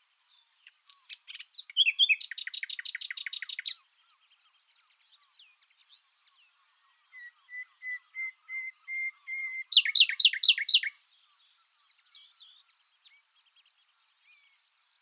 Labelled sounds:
Common Nightingale (Luscinia megarhynchos)
- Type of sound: song